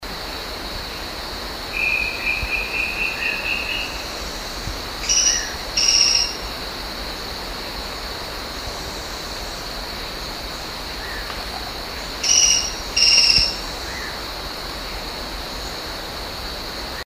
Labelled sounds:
Drab-breasted Bamboo Tyrant (Hemitriccus diops)
- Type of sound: call
- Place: Rio Bonito de Cima - Nova Friburgo - RJ, Brazil
- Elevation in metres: 980
- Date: 2008-04-27 08:20